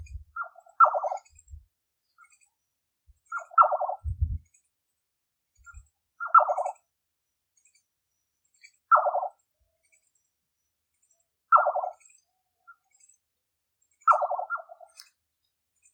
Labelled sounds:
Jerdon's Nightjar (Caprimulgus atripennis)
- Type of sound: call
- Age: adult
- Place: Lakshankata, Bankura, West Bengal, India
- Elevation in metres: 260
- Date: 2021-04-10 21:30